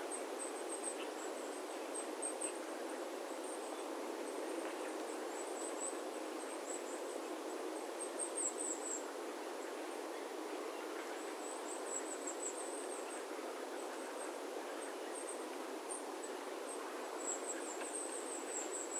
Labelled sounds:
Goldcrest (Regulus regulus)
- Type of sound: call